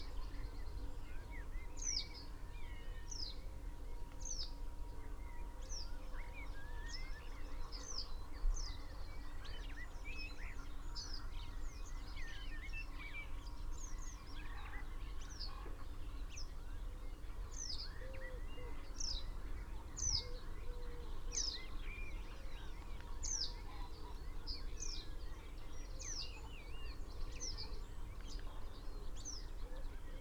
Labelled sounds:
Western Yellow Wagtail (Motacilla flava)
- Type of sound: call, flight call, song
- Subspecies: flavissima
- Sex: male
- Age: adult
- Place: Ryedale District (near Helperthorpe), North Yorkshire, England, United Kingdom
- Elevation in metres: 80
- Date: 0020-04-19 06:15
- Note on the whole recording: Yellow wagtail call ... song ... xlr mics in SASS to Zoom H5 ... not filtered ... background noise ... SASS wedged in crook of tree ... taken from extended recording